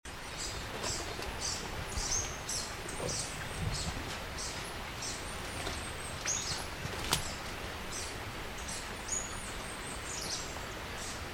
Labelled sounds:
Three-striped Warbler (Basileuterus tristriatus)
- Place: Reserva Bremen, bosque entresacado y secundarios, Colombia
- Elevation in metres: 1750
- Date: 2001-08-20